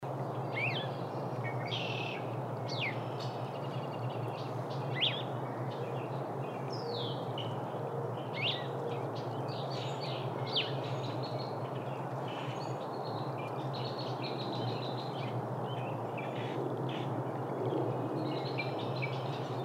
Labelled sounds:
Plumbeous Vireo (Vireo plumbeus)
- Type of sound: song
- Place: Camenisch Park, Federal Heights, Adams County, Colorado, United States
- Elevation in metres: 1700
- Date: 2016-05-12 06:55
- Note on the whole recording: Song given from high in cottonwoods near disc golf course in urban park. Temp around 40 F on mostly cloudy morning. Bird moves a bit more distant halfway through cut but then I catch back up to it. Noise below 120 Hz filtered